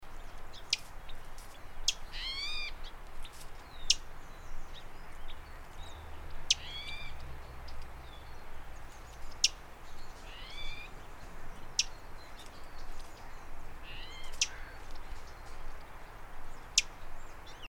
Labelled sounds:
Sooty Fox Sparrow (Passerella unalaschcensis)
- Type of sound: call
- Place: Swan Lake, Victoria, Vancouver Island, BC, Canada
- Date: 2012-10-11 17:33